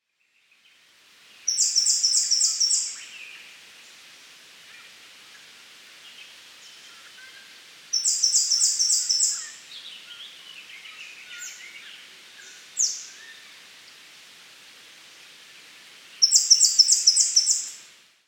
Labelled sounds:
Mistletoebird (Dicaeum hirundinaceum)
- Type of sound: song
- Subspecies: hirundinaceum
- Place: Genowlan Rd, Glen Alice, New South Wales, Australia
- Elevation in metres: 320
- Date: 2013-12-18 10:00